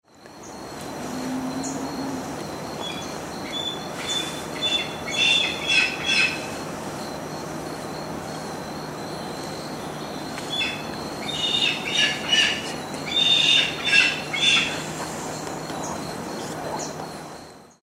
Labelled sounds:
Black-and-chestnut Eagle (Spizaetus isidori)
- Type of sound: flight call
- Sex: male
- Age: adult
- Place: Jardín, Antioquia, Colombia
- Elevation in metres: 2000
- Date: 2021-02-06 10:00